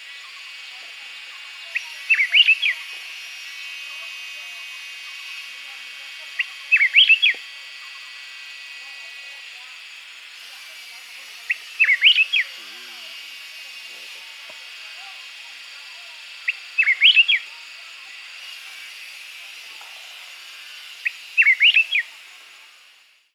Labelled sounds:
Black-crested Bulbul (Rubigula flaviventris)
- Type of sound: song